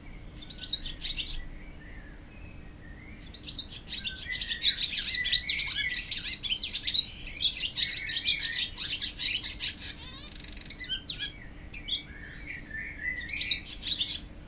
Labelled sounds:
Barn Swallow (Hirundo rustica)
- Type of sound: song